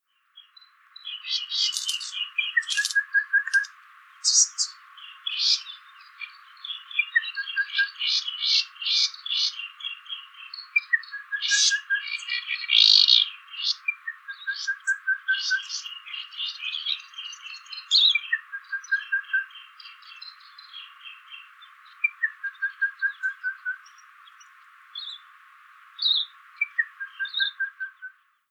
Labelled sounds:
Olive Bushshrike (Chlorophoneus olivaceus)
- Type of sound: call
- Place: Heidelberg (near Still Bay), South Cape DC, Western Cape, South Africa
- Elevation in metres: 30
- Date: 2018-03-20 17:00
- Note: Calling from edge of dense bush